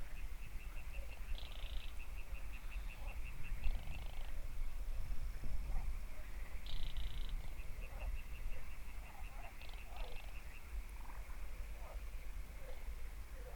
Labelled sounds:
Baillon's Crake (Zapornia pusilla)
- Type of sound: song